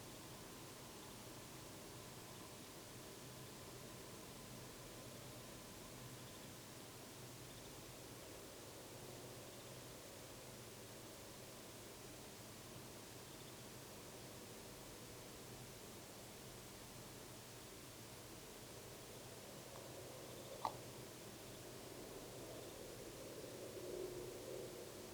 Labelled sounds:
Snow Bunting (Plectrophenax nivalis)